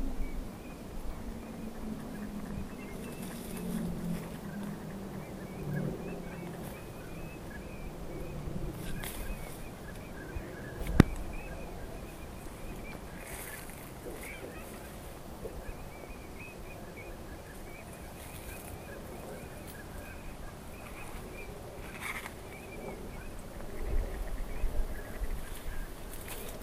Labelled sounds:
Green-winged Teal (Anas carolinensis)
- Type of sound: call